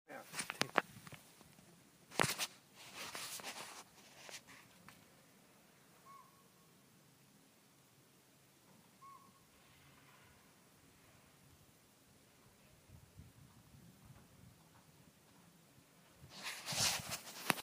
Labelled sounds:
Northern Pygmy Owl (Glaucidium californicum)
- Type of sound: call
- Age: adult
- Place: North Vancouver, Greater Vancouver, British Columbia, Canada
- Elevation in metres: 1400
- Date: 2019-10-10 13:00